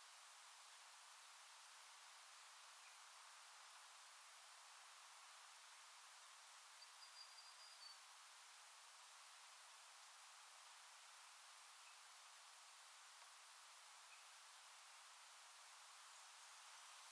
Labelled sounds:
Noisy Scrubbird (Atrichornis clamosus)
- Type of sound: song